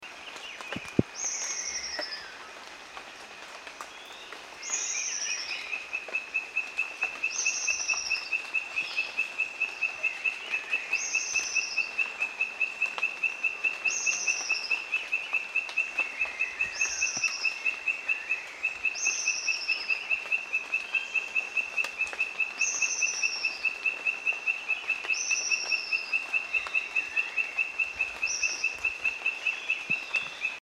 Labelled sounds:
Rio Madeira Stipplethroat (Epinecrophylla amazonica)
- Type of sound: song
- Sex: male
- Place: Rio Chandless - Parque Estadual Chandless, Manoel Urbano - Acre, Brazil
- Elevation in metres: 180
- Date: 2019-05-07 06:30